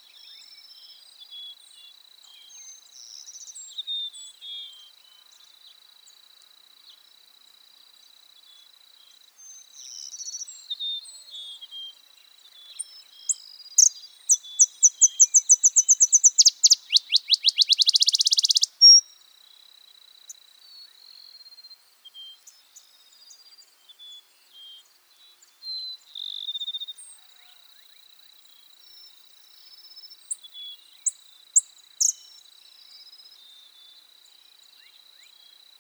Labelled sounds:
Botteri's Sparrow (Peucaea botterii)
- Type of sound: song